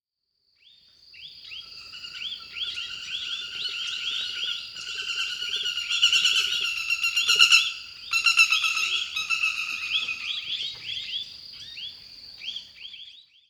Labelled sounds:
Greater Flameback (Chrysocolaptes guttacristatus)
- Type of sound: flight call
- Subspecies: guttacristatus
- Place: Thikhong Substation, Thung Yai Naresuan Wildlife Sanctuary, Thailand
- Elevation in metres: 800
- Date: 2017-12-09 09:00